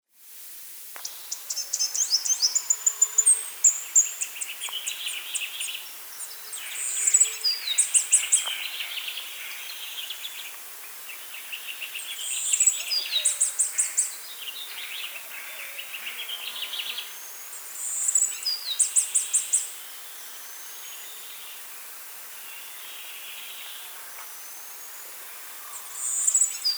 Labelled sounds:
Slate-colored Seedeater (Sporophila schistacea)
- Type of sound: song
- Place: Chuchial Valley south of Bermejo, Santa Cruz, Bolivia
- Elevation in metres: 1100
- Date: 2000-09-12 07:30
- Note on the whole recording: First natural, then after playback (after 1:10), song from a male perched 10-15m up near top of tree in deciduous forest. After one playback, it descended to 2m, singing strongly. Slate gray, paler on belly, white check on primary base, median covert wingbar, yellow bill